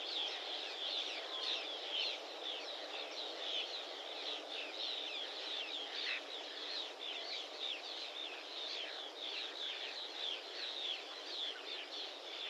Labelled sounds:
Whiskered Tern (Chlidonias hybrida)